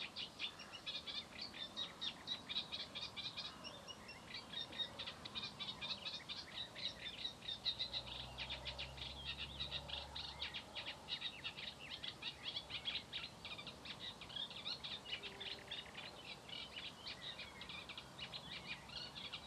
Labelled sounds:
Eurasian Reed Warbler (Acrocephalus scirpaceus)
- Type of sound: song